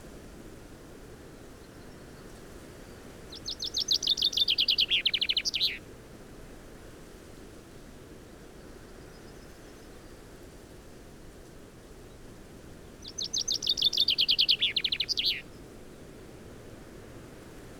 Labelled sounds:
Common Chaffinch (Fringilla coelebs)
- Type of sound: song